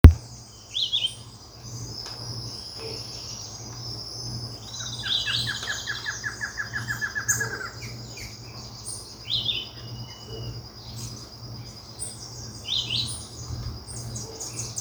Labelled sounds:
Chivi Vireo (Vireo chivi)
- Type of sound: song
- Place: Finca El Placer, El Rosario, Caldas, Colombia
- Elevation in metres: 1300
- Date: 2021-07-01 09:00